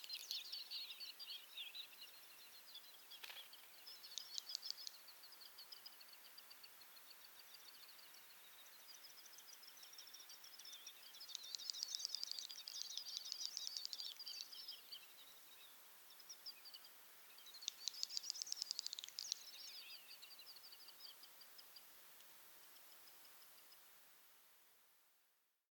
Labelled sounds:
Great Snipe (Gallinago media)
- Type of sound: song